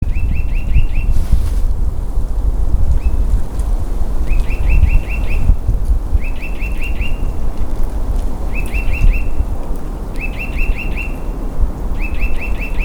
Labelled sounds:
Eurasian Nuthatch (Sitta europaea)
- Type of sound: song
- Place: Cheboksarskiy rayon, Chuvashia, Russian Federation
- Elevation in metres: 120
- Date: 2017-03-16 09:00